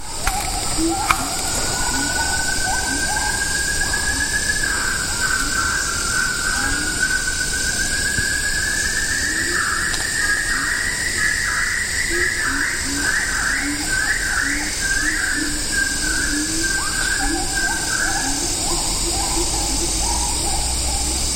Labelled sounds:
Ferruginous Partridge (Caloperdix oculeus)
- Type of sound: song
- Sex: female, male
- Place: The Gap, Selangor, Malaysia
- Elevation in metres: 900
- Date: 2012-11-04 10:05
- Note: same birds as XC135752